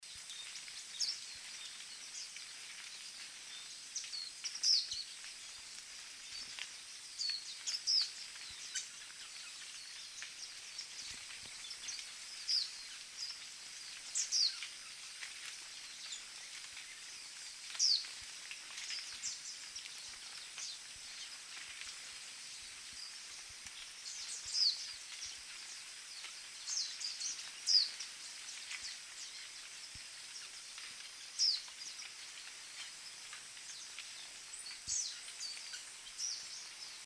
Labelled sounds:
Warbling White-eye (Zosterops japonicus)
- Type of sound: call
- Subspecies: vulcani
- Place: New Bataan, Compostela Valley, Davao Region, Philippines
- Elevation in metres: 1100
- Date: 2020-02-12 14:34